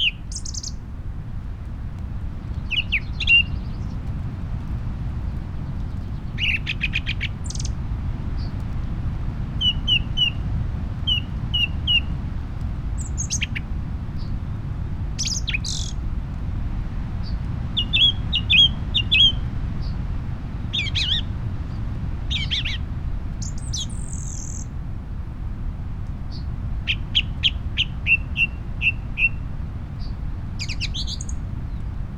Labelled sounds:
Song Thrush (Turdus philomelos)
- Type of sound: song